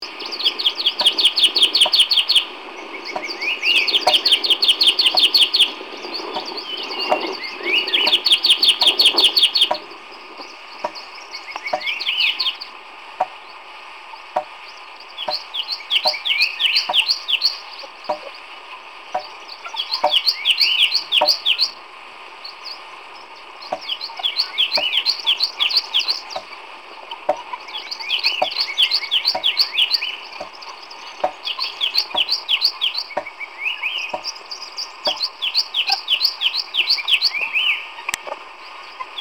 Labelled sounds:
Black-eared Shrike-babbler (Pteruthius melanotis)
- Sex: male
- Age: adult
- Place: Kanpetlet, Mindat, Chin State, Myanmar
- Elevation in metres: 2500
- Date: 2017-01-24 15:30